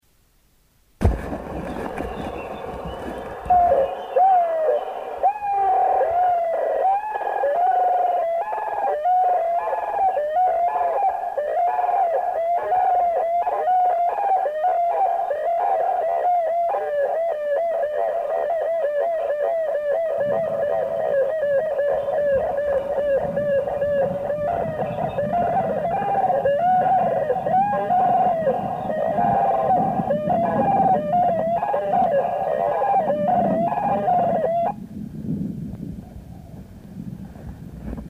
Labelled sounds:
Giant Ibis (Pseudibis gigantea)
- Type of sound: call
- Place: Western Siem Pang area 1, Cambodia
- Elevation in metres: 70
- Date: 2011-02-15 08:30